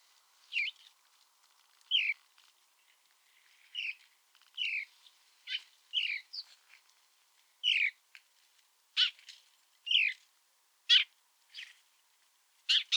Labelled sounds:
House Sparrow (Passer domesticus)
- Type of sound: call, odd trill
- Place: Ablis, Yvelines, Île-de-France, France
- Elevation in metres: 160
- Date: 2018-12-25 09:30